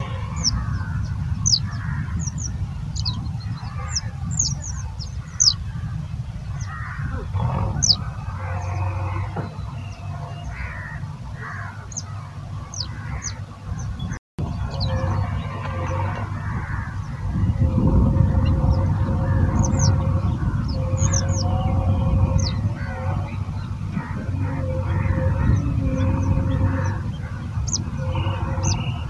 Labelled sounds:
Citrine Wagtail (Motacilla citreola)
- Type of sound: call, flight call, song
- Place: Chennai, Kanchipuram, Tamil Nadu, India
- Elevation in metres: 20
- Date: 2021-12-26 16:30